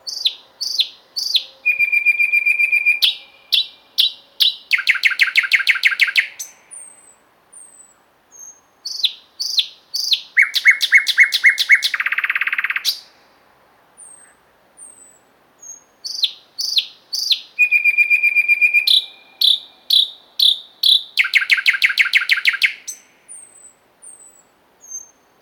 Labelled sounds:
Thrush Nightingale (Luscinia luscinia)
- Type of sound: song